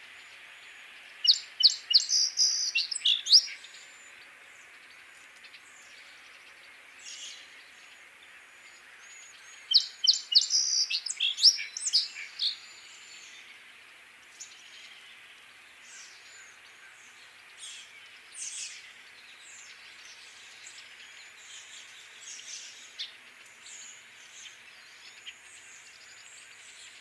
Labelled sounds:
Song Sparrow (Melospiza melodia)